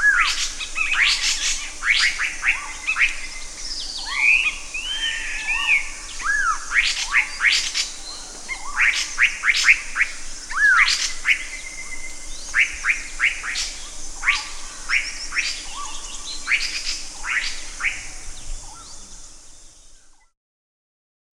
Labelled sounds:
Coral-billed Scimitar Babbler (Pomatorhinus ferruginosus)